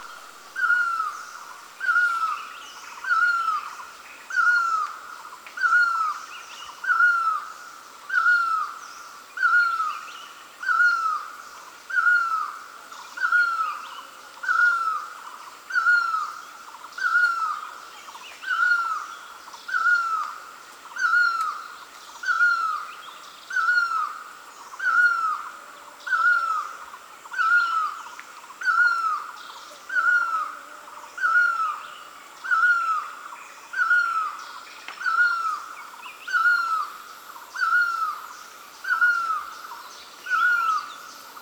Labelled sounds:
Great Barbet (Psilopogon virens)
- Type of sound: song
- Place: Doi Chiang Dao checkpoint Rd, Thailand
- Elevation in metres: 750
- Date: 2016-02-28 15:37